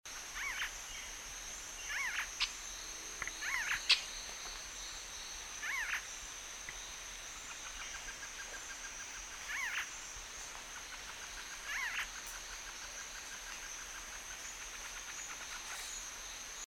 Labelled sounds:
Fasciated Antshrike (Cymbilaimus lineatus)
- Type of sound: call
- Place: Pipeline Road, Colon, Panama
- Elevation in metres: 100
- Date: 2011-09-21